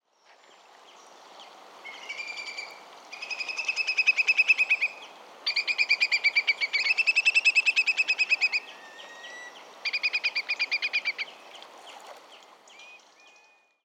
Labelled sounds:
Eurasian Whimbrel (Numenius phaeopus)
- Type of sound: alarm call, flight call
- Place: Touza das Aceñas, O Carreirón, Arousa, Pontevedra, Galicia, Spain
- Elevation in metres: 0
- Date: 2023-08-19 10:00